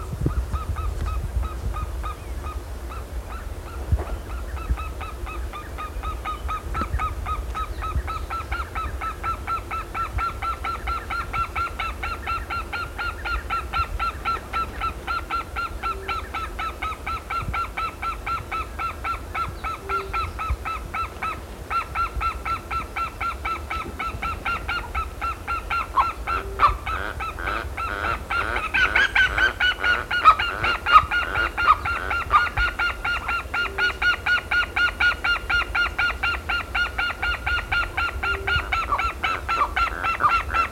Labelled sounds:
Bearded Guan (Penelope barbata)
- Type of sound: call